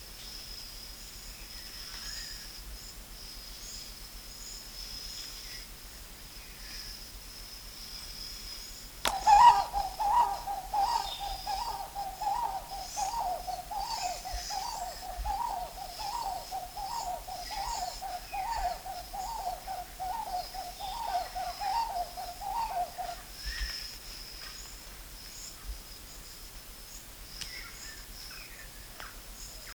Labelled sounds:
Marbled Wood Quail (Odontophorus gujanensis)
- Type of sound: song